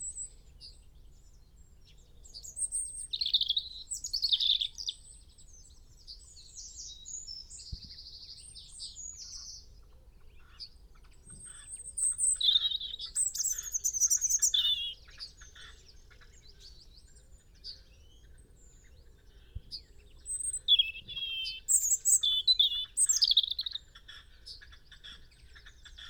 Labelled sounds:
European Robin (Erithacus rubecula)
- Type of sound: song
- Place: Ryedale District (near West Heslerton), North Yorkshire, England, United Kingdom
- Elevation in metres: 170
- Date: 2017-03-29 07:58